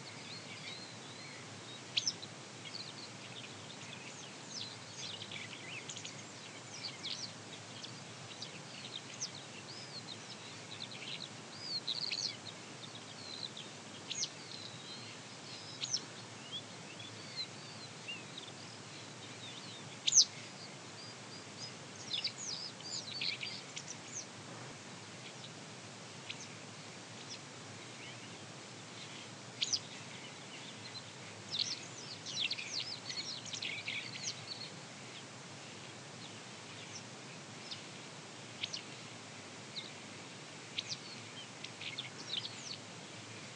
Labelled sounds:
Citrine Wagtail (Motacilla citreola)